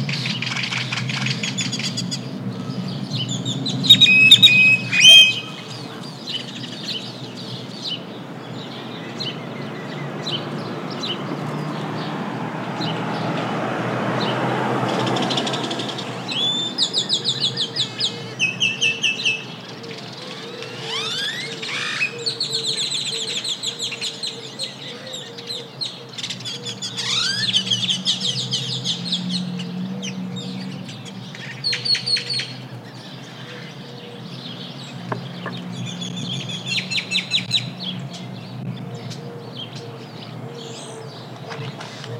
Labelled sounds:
Great-tailed Grackle (Quiscalus mexicanus)
- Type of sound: song